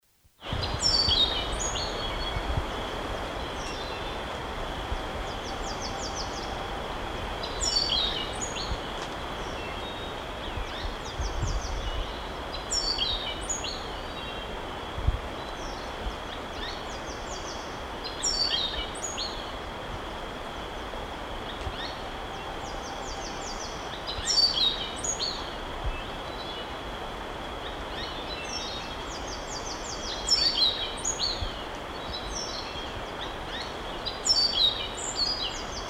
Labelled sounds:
Orange-billed Nightingale-Thrush (Catharus aurantiirostris)
- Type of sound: song
- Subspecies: phaeopleurus
- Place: La Suiza (SFF Otun/Quimbaya), corregimiento La Florida, Pereira, Risaralda, Colombia
- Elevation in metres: 1700
- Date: 1999-03-20 05:45